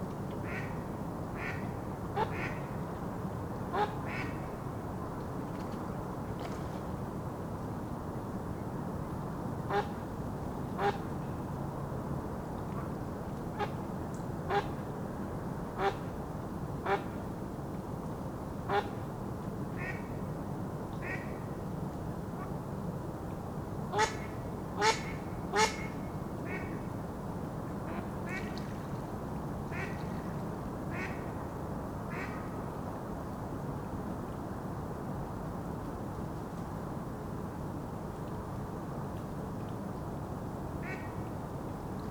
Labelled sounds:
Mallard (Anas platyrhynchos)
- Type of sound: autumn call